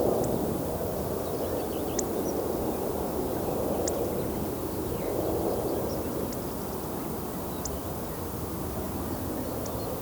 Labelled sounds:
Hawfinch (Coccothraustes coccothraustes)
- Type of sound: flight call
- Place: Leusden, Leusden, Utrecht, Netherlands
- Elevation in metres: 10
- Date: 2021-04-27 10:45